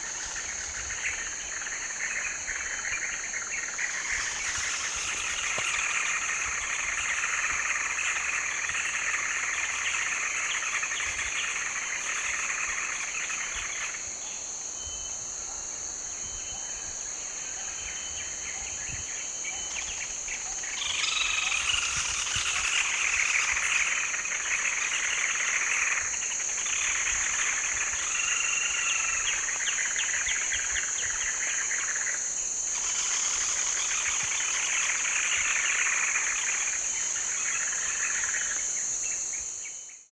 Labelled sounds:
White-headed Wood Hoopoe (Phoeniculus bollei)
- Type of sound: song